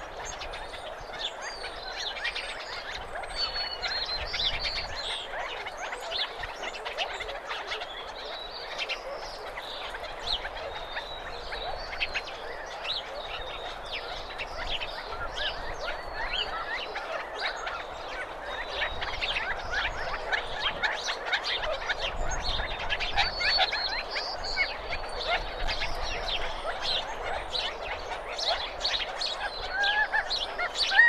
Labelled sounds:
Gambel's Quail (Callipepla gambelii)